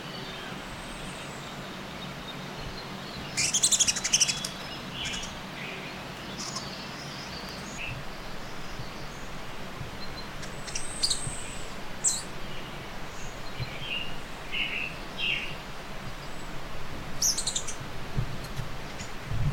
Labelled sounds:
Garnet-throated Hummingbird (Lamprolaima rhami)
- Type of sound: call
- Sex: male
- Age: adult
- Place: Cinco Palos, Coatepec Municipality, Veracruz, Mexico
- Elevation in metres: 1600
- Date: 2021-04-16 08:30